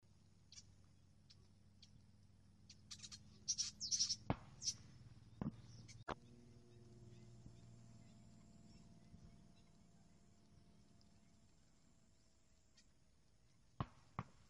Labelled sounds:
Black-headed Weaver (Ploceus melanocephalus)
- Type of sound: call, song
- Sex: female, male
- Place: brazo del este, sevilla, andalucía, Spain
- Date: 2015-07-29